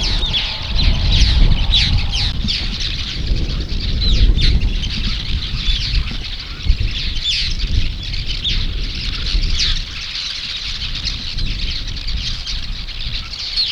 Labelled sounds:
South African Cliff Swallow (Petrochelidon spilodera)
- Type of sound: call